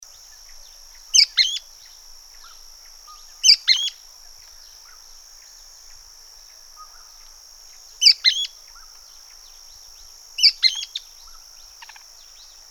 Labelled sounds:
Sooty-fronted Spinetail (Synallaxis frontalis)
- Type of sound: canto
- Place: Área 7 - Consultoria Terracal, Guadalupe-PI, Piauí, Brazil
- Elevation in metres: 135
- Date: 2015-03-22 06:00
- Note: remarks:2 individuos forrageando; habitat:Cerrado/Caatinga; recorder:Sony PCM-M10; microphone:Sennheiser ME-066; volume setting:5.; weather:Nublado